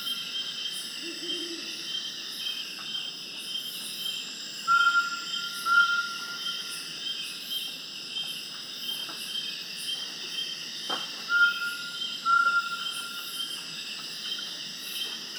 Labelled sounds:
Mountain Scops Owl (Otus spilocephalus)
- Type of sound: song